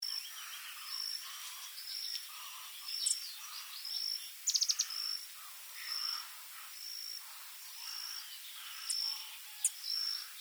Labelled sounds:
White-crested Tyrannulet (Serpophaga subcristata)
- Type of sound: call
- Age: adult
- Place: Rio João Mendes, Niterói, Rio de Janeiro, Brazil
- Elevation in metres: 5
- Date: 2020-07-24 09:15